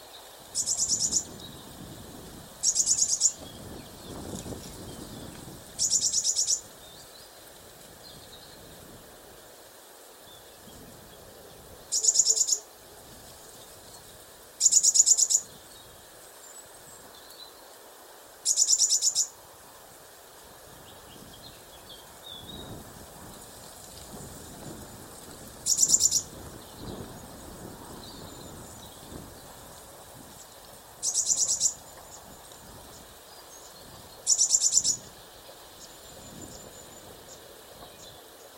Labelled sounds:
Eurasian Blue Tit (Cyanistes caeruleus)
- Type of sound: call
- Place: Pinhal da Gelfa (near Vila Praia de Âncora), Caminha, Viana do Castelo, Portugal
- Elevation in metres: 10
- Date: 2022-04-03 12:34